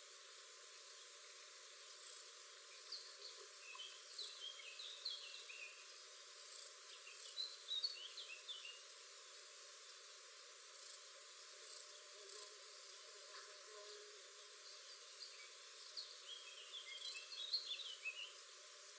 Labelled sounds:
Eurasian Blackcap (Sylvia atricapilla)
- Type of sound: song